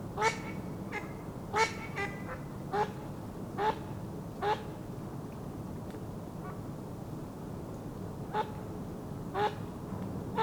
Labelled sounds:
Mallard (Anas platyrhynchos)
- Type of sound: call